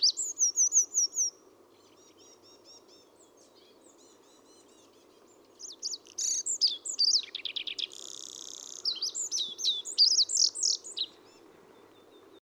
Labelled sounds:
Olive-backed Pipit (Anthus hodgsoni)
- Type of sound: song